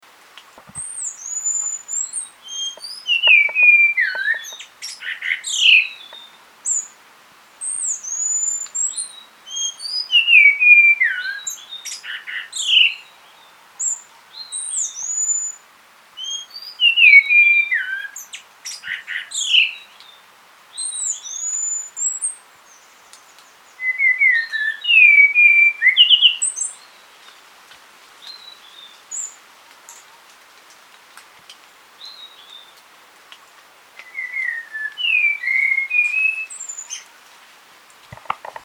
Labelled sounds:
Spot-winged Thrush (Geokichla spiloptera)
- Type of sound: song
- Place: Horton Plains NP, Sabaragamuwa Province, Sri Lanka
- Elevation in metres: 2100
- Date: 2014-12-17